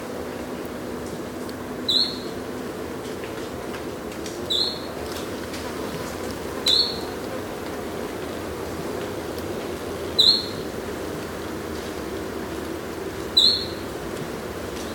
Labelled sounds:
Painted Manakin (Machaeropterus eckelberryi)
- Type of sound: call
- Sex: male
- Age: adult
- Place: Waqanki Lodge, Peru
- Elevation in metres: 1000
- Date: 2022-11-12 11:00